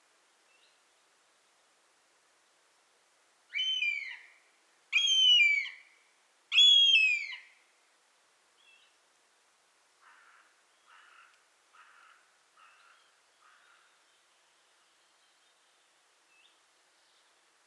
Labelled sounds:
Northern Goshawk (Accipiter gentilis)
- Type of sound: begging call